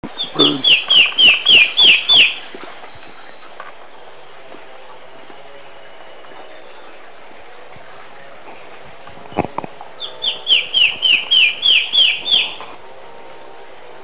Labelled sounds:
Stub-tailed Antbird (Sipia berlepschi)
- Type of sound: song
- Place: El Diviso, Narino, Colombia
- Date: 1997-10-16 00:00